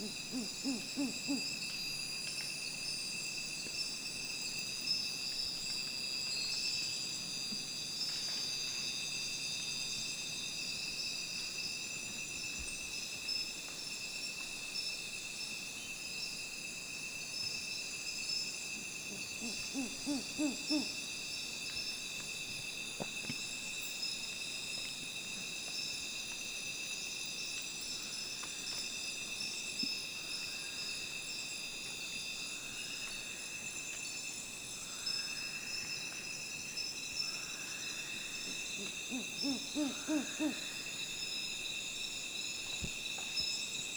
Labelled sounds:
Mottled Owl (Strix virgata)
- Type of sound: song